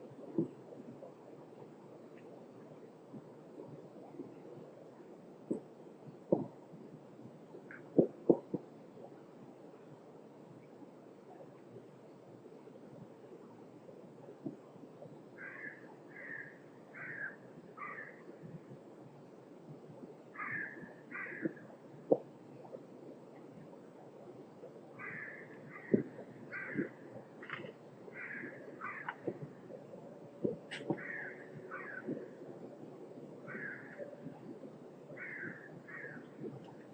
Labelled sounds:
Carrion Crow (Corvus corone)
- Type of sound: call